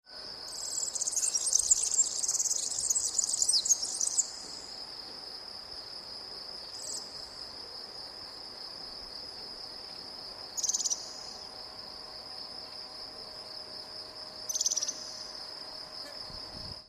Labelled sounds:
European Serin (Serinus serinus)
- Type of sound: flight call, song
- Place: Briteiros (Santo Estêvão), Guimarães, Braga, Portugal
- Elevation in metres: 130
- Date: 2019-05-19 16:58